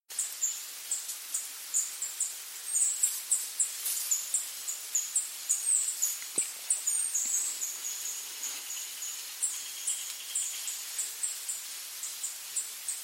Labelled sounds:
Red-faced Crimsonwing (Cryptospiza reichenovii)
- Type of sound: call
- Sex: female
- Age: juvenile
- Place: Seldomseen, Vumba, Zimbabwe
- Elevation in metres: 1600
- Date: 2015-05-15 14:00
- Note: Same recording as XC246030 but has since been edited. Calls given by a small party of females and juveniles